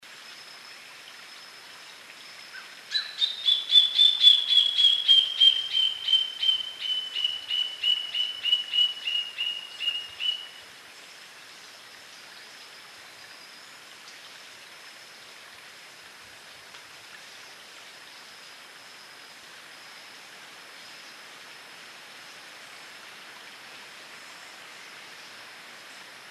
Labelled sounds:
Black-tailed Leaftosser (Sclerurus caudacutus)
- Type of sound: call, song
- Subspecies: caligineus
- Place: Estação Ecológica de Murici, Murici, Alagoas, Brazil
- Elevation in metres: 600
- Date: 2017-11-01 5:40
- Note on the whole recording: DCB 740-7B